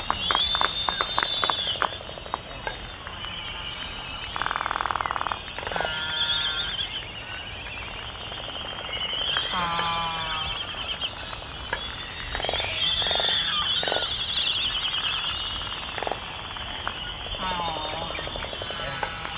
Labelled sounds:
Laysan Albatross (Phoebastria immutabilis)
- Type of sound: call